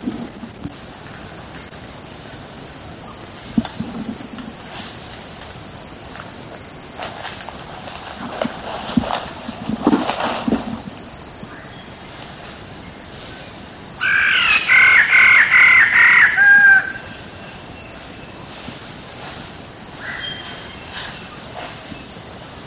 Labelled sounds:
Standardwing (Semioptera wallacii)
- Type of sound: song